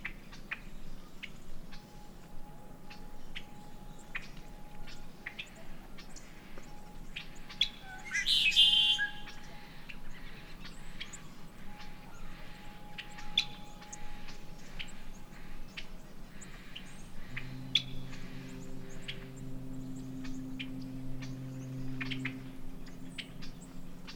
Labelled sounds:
Red-winged Blackbird (Agelaius phoeniceus)